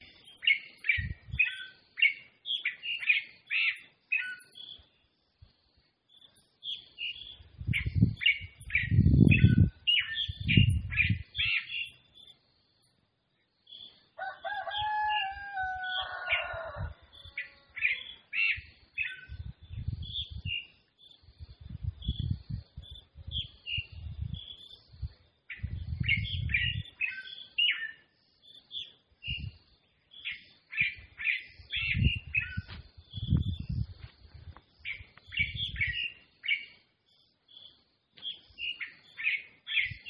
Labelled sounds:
Greater Blue-eared Starling (Lamprotornis chalybaeus)
- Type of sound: dawn song
- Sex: male
- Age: adult
- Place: Mandegee farm, oloitoktok, Kenya
- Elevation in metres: 1500
- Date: 2023-10-26 5:51
- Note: in my backyard